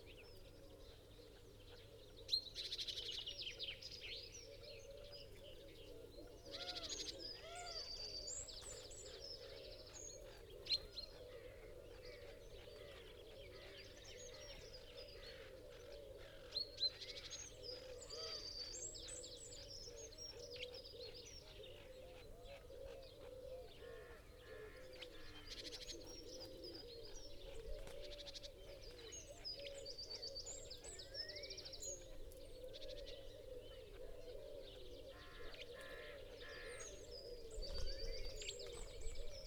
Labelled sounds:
Great Tit (Parus major)
- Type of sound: call